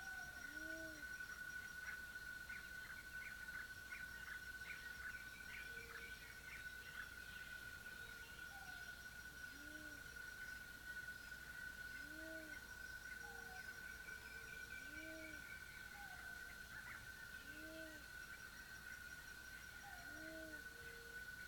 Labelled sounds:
Grey-headed Dove (Leptotila plumbeiceps)